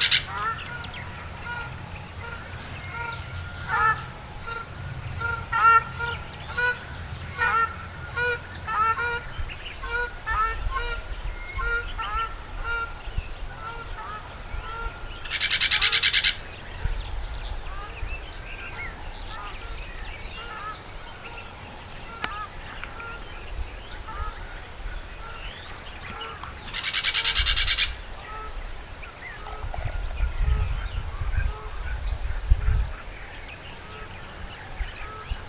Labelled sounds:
Cardinal Woodpecker (Dendropicos fuscescens)